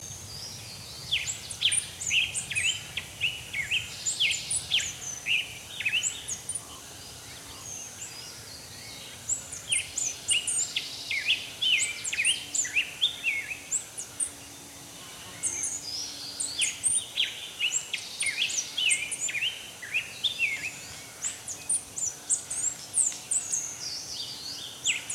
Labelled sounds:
Green-striped Brushfinch (Arremon virenticeps)
- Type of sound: song
- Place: Floripondio road, Volcan de Nieve, Jalisco, Mexico
- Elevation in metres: 2400
- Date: 2002-03-25 06:00
- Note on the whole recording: ID certainty 90%. (Archiv. tape 141 side A track 16 seq. A)